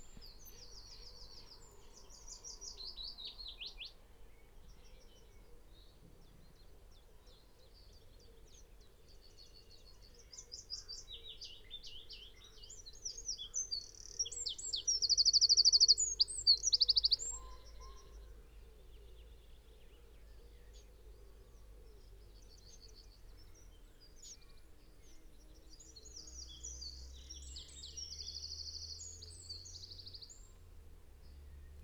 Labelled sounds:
Willow Warbler (Phylloscopus trochilus)
- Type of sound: call, song
- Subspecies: trochilus
- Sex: male
- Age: adult
- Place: Ryedale District, (near West Lutton), North Yorkshire, England, United Kingdom
- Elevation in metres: 100
- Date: 2022-04-15 06:23